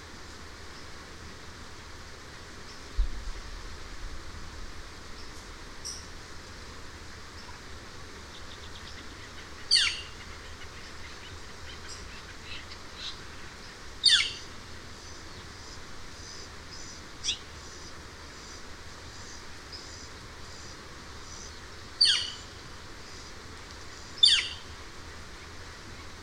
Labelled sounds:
Northern Flicker (Colaptes auratus)
- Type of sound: call